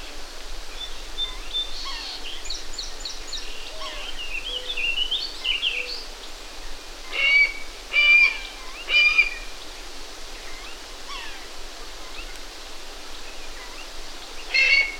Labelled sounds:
Red-tailed Hawk (Buteo jamaicensis)
- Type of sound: call